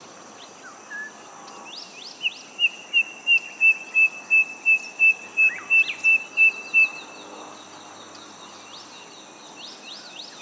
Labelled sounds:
White-bellied Drongo (Dicrurus caerulescens)
- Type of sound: song
- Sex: male
- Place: Tangalle, Hambantota, Southern Province, Sri Lanka
- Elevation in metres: 0
- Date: 2015-01-22 07:30
- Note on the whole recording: background traffic